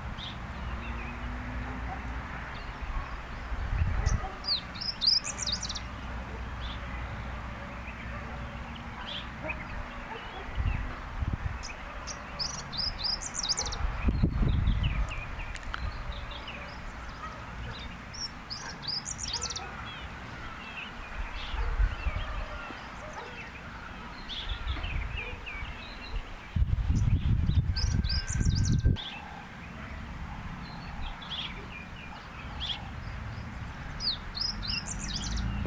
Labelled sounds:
White-bellied Sunbird (Cinnyris talatala)
- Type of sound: song